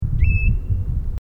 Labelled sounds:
European Golden Plover (Pluvialis apricaria)
- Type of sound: flight call
- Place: North Norfolk District (near Salthouse), Norfolk, England, United Kingdom
- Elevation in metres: 0
- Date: 2022-11-03 10:00